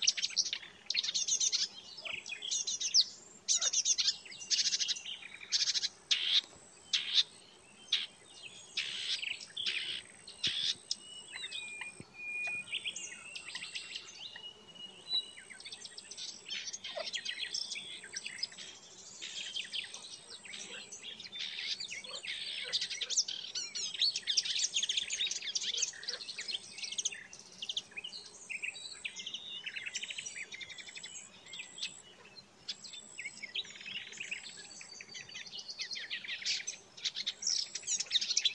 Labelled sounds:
Marsh Warbler (Acrocephalus palustris)